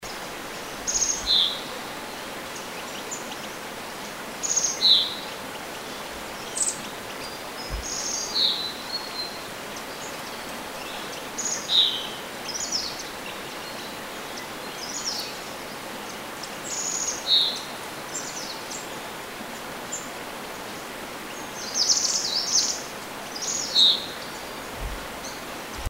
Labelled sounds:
Green-backed Tit (Parus monticolus)
- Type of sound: call
- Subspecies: monticolus
- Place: Sattal, Uttarakhand, India
- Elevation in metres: 1500
- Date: 2011-03-01